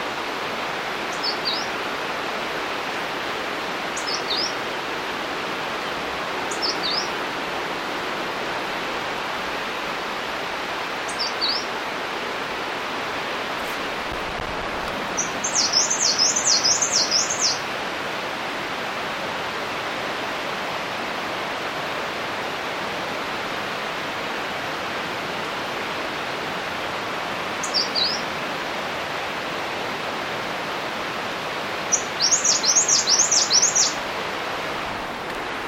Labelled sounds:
Blyth's Leaf Warbler (Phylloscopus reguloides)
- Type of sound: song